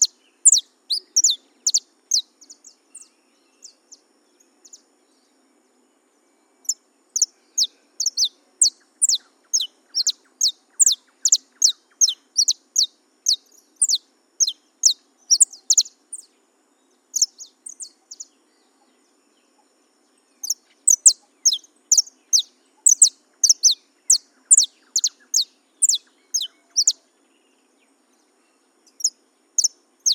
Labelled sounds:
Saffron Finch (Sicalis flaveola)
- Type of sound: dawn song